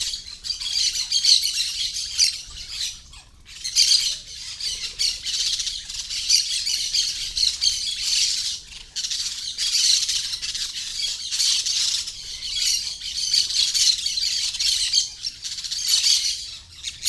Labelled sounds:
Yellow-chevroned Parakeet (Brotogeris chiriri)
- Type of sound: song